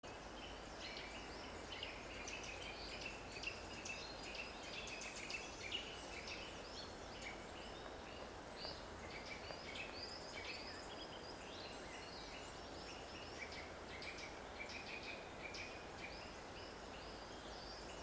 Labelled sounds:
Eurasian Nuthatch (Sitta europaea)
- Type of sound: call
- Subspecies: rubiginosa
- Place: Lerik, Ardabil Province, Azerbaijan
- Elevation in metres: 1100
- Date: 2019-04-05 13:00